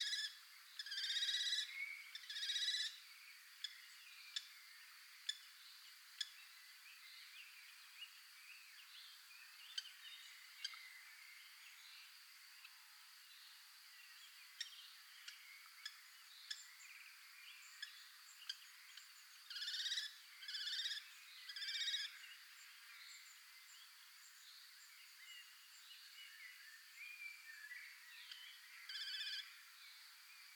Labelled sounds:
Common Kestrel (Falco tinnunculus)
- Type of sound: flight call
- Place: Paslières, Puy-de-Dôme, Auvergne-Rhône-Alpes, France
- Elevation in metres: 400
- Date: 2019-04-22 17:00
- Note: One bird calling to their mate from the top of a tree, not far from the nest. Distance: <20m Equipment: Tascam DR05 + Sennheiser ME66 + Rycote Windjammer